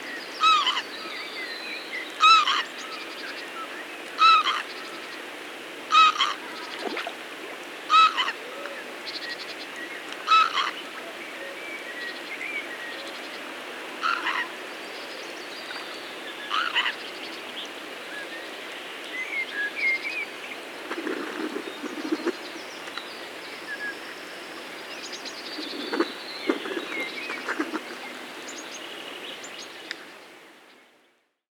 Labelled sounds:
Northern Lapwing (Vanellus vanellus)
- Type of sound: call